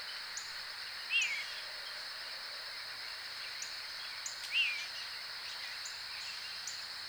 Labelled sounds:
Rose-breasted Grosbeak (Pheucticus ludovicianus)
- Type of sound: nocturnal flight call
- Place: Elkins Park, PA, United States
- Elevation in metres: 60
- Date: 2015-09-16 07:15